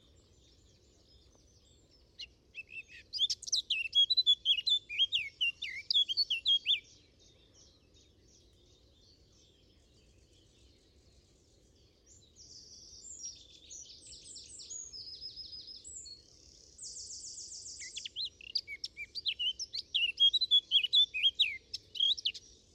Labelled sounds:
Eurasian Blackcap (Sylvia atricapilla)
- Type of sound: song
- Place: Wicken Fen, Cambridgeshire, England, United Kingdom
- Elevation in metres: 0
- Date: 2020-05-20 07:42